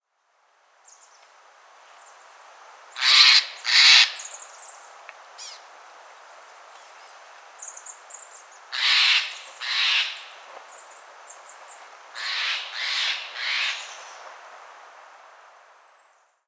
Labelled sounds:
Steller's Jay (Cyanocitta stelleri)
- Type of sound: call
- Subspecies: stelleri
- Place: Boulder Creek Campground, Olympic National Park, Washington, United States
- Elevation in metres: 700
- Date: 2015-08-15 13:15